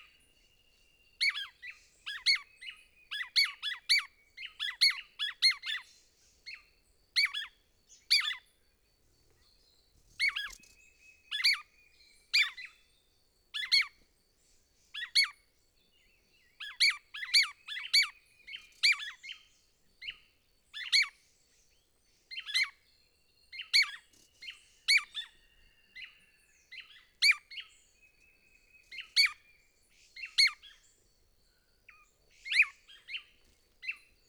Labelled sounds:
Blue Manakin (Chiroxiphia caudata)